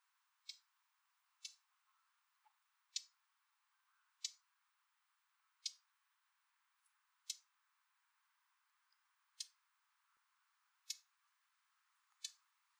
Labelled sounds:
Lesser Whitethroat (Curruca curruca)
- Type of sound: call
- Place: Oder-Spree (near Storkow), Brandenburg, Germany
- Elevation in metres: 40
- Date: 2022-09-07 07:58